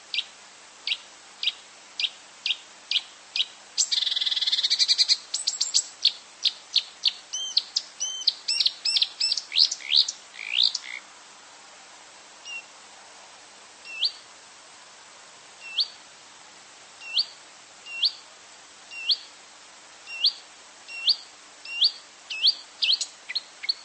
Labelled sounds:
Marsh Warbler (Acrocephalus palustris)
- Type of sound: song